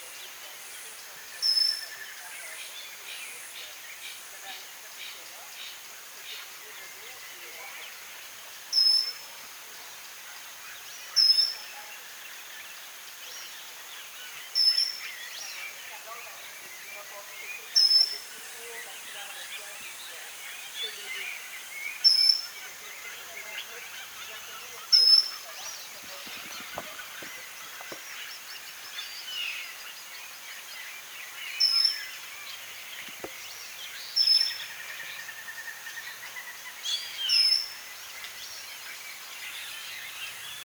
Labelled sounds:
Ochre-lored Flatbill (Tolmomyias flaviventris)
- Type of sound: call